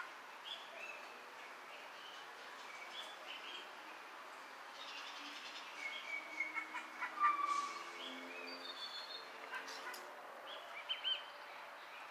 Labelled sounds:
Clay-colored Thrush (Turdus grayi)
- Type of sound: call